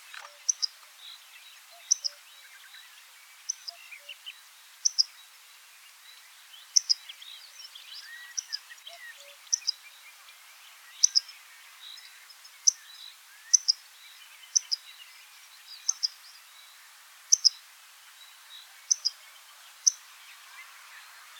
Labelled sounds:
Corn Bunting (Emberiza calandra)
- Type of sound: call